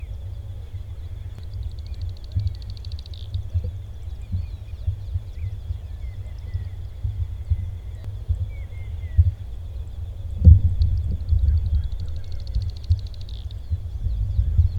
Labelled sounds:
Fork-tailed Flycatcher (Tyrannus savana)
- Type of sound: song
- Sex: male
- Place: Ubajay, Departamento Colón, Entre Ríos, Argentina
- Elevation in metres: 30
- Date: 2020-10-07 08:30